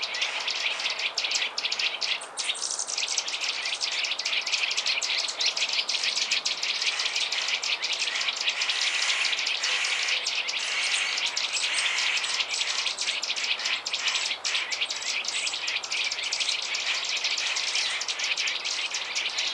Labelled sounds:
Eurasian Nuthatch (Sitta europaea)